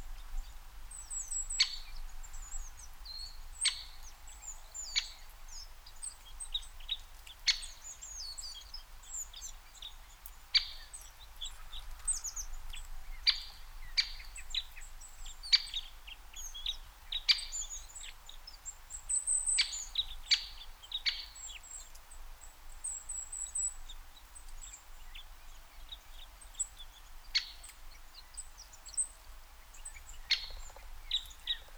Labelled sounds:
Red Crossbill (Loxia curvirostra)